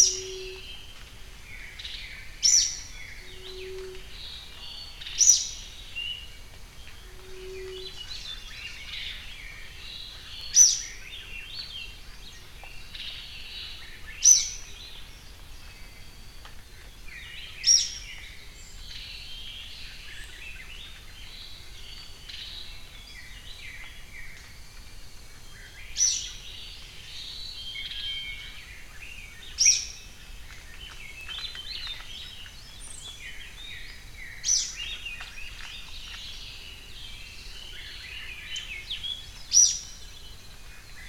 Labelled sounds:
Scaly-throated Foliage-gleaner (Anabacerthia variegaticeps)
- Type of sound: call